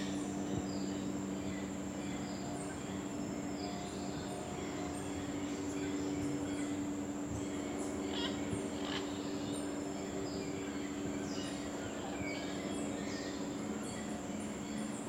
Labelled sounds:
Southern Mealy Amazon (Amazona farinosa)
- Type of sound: song